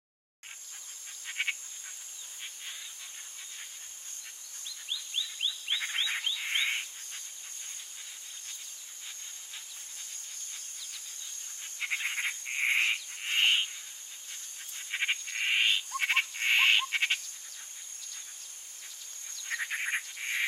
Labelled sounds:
Fluffy-backed Tit-Babbler (Macronus ptilosus)
- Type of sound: call, song
- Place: alter Trail, near Kuala Tahan, Jerantut, District, Pahang, Malaysia
- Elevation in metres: 110
- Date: 2005-03-02 09:29
- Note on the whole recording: a group of Tit-babblers in big fern bushes